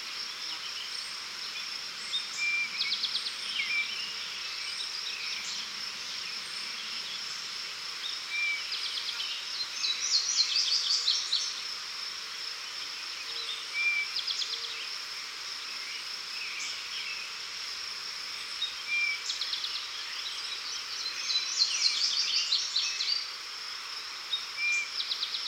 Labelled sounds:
Eastern Towhee (Pipilo erythrophthalmus)
- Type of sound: song